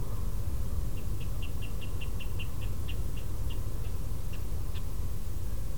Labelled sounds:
Water Rail (Rallus aquaticus)
- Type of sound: flight call, nocturnal flight call
- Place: Great Britain (near Hunmanby), North Yorkshire, England, United Kingdom
- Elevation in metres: 60
- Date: 2021-04-25 23:00